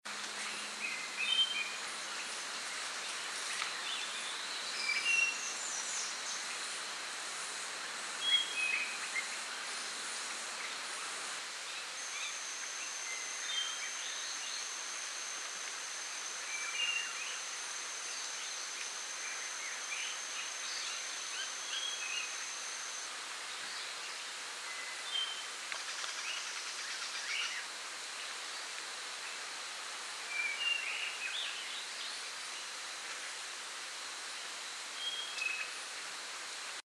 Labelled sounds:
Speckled Nightingale-Thrush (Catharus maculatus)
- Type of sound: song
- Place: Achira, Samaipata, Santa Cruz, Bolivia
- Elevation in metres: 2090
- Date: 2021-02-19 17:31
- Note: DCB 823-3b